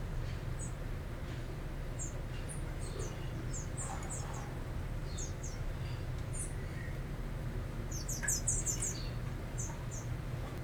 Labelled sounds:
Blue Dacnis (Dacnis cayana)
- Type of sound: call
- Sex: male
- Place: São Sebastião, Praia da Juréia São Paulo-SP Brasil, Brazil
- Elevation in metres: 10
- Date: 2022-09-25 9:00
- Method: in the hand